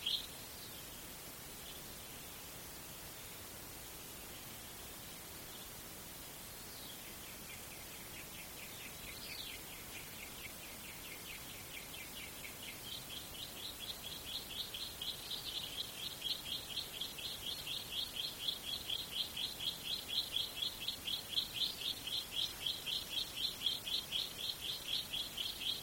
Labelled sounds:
Grey-breasted Spiderhunter (Arachnothera modesta)